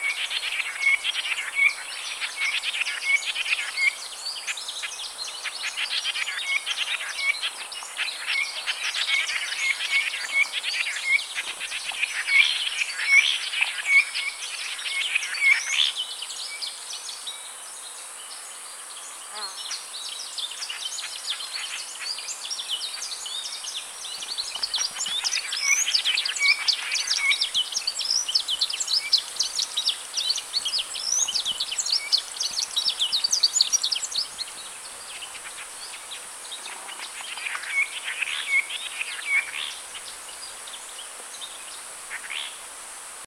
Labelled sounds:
Cape Batis (Batis capensis)
- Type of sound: call